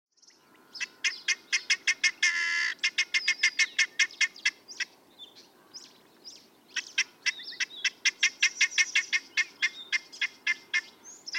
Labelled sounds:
Helmeted Guineafowl (Numida meleagris)
- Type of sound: call
- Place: South of Lambert's Bay, Western Cape, South Africa
- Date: 2017-09-24 08:00